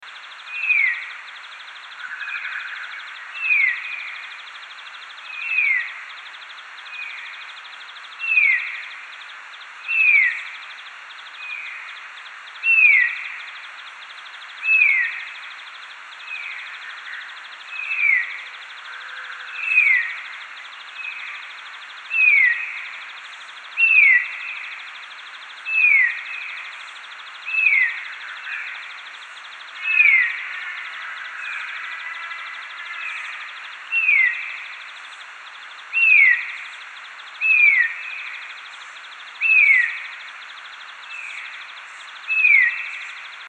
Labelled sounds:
White-chested Alethe (Chamaetylas fuelleborni)
- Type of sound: call
- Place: Amani Mountain Reserve, Tanga, Tanzania
- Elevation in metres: 1100
- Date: 2017-10-17 05:45